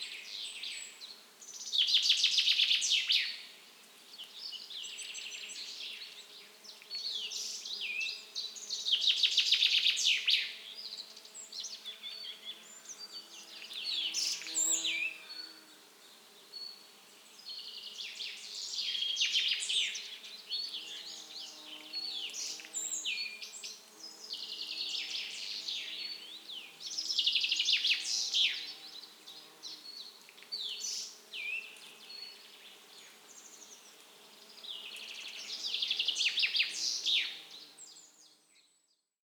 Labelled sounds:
Common Chaffinch (Fringilla coelebs)
- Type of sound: song